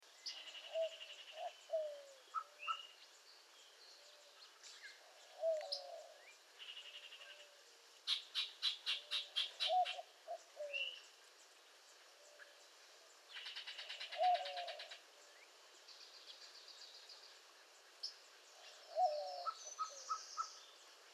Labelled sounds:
White-winged Dove (Zenaida asiatica)
- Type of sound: song
- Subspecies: mearnsi
- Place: San Bernardino National Wildlife Refuge, Cochise County, Arizona, United States
- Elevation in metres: 1100
- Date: 2020-07-03 14:01